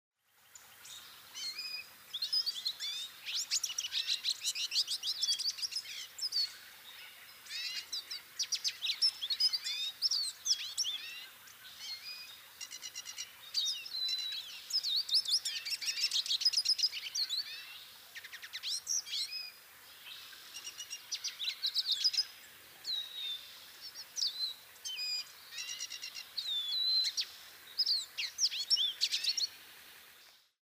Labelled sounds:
Lesser Goldfinch (Spinus psaltria)
- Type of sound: call, song
- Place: Hollenbeck Canyon Trail, Jamul, San Diego County, California, United States
- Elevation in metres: 240
- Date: 2012-03-24 10:40
- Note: a couple of vocalizing birds